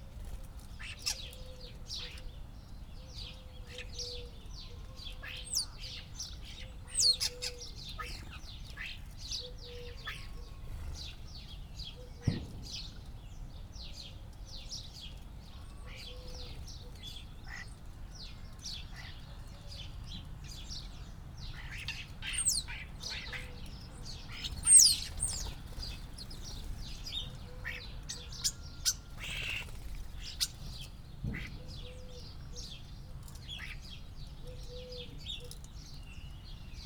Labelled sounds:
Common Starling (Sturnus vulgaris)
- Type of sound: call